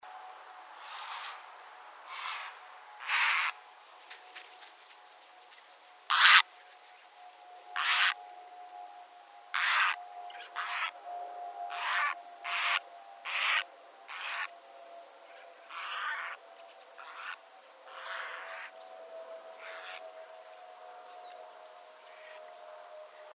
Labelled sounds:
Grey Heron (Ardea cinerea)
- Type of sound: call
- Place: Middle Vistula, Warsaw, Poland
- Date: 2009-11-29 10:20